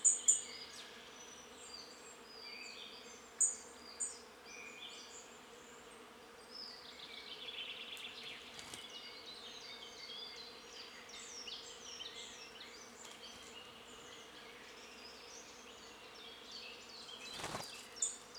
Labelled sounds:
Hawfinch (Coccothraustes coccothraustes)
- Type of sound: begging call